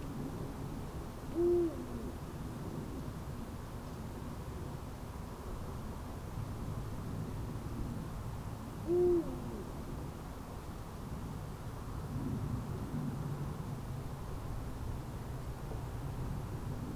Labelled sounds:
Eurasian Eagle-Owl (Bubo bubo)
- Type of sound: song